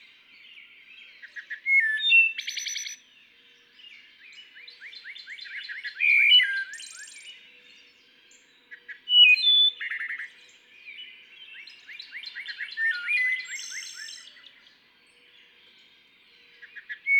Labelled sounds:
Wood Thrush (Hylocichla mustelina)
- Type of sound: dawn song